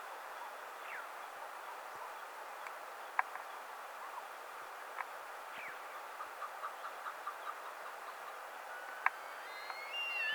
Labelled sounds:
Altai Snowcock (Tetraogallus altaicus)